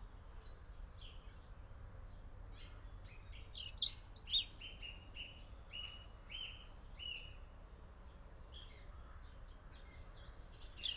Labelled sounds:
Dunnock (Prunella modularis)